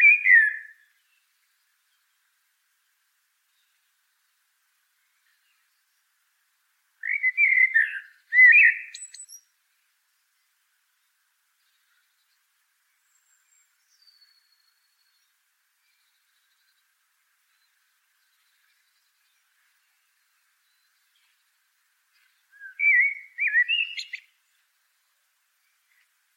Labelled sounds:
Common Blackbird (Turdus merula)
- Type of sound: song